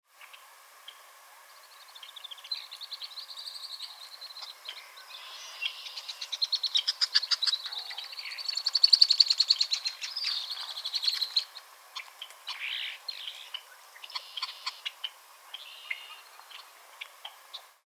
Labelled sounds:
Red-winged Blackbird (Agelaius phoeniceus)
- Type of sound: alarm call, call, flight call
- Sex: female, male
- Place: Saint-Aimé-des-Lacs, Charlevoix-Est, Québec, Canada
- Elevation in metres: 260
- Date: 2014-06-07 18:35
- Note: Small group of males and females flying low in the vegetation. Habitat: retention basin and marsh